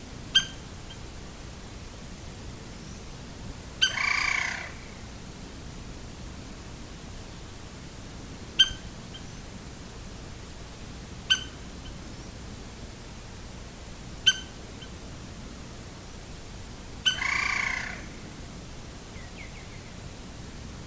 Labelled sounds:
Lineated Woodpecker (Dryocopus lineatus)